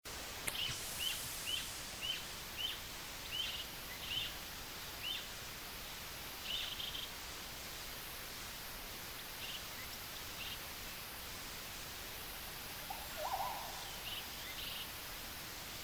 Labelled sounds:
Rufous-tailed Jacamar (Galbula ruficauda)
- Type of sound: call, song
- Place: Rio Bravo Research Area, Orange Walk Dist., Belize
- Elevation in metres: 100
- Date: 1994-03-06
- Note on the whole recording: Vocalizations from a pair